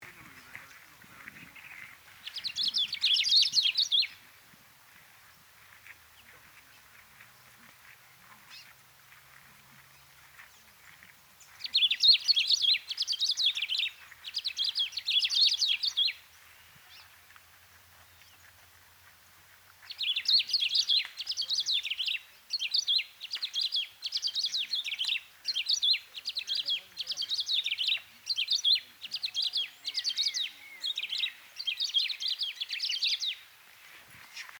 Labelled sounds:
Black-throated Saltator (Saltatricula atricollis)
- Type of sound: song
- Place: Estrada da Geladeira, Chapada dos Guimarães, Mato Grosso, Brazil
- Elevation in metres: 700
- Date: 2019-09-02 08:00